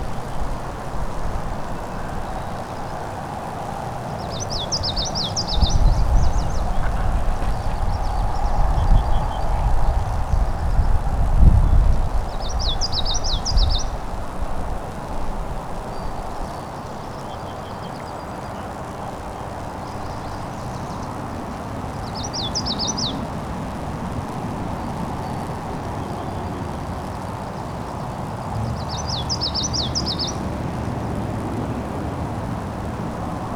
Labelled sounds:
Common Yellowthroat (Geothlypis trichas)
- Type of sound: song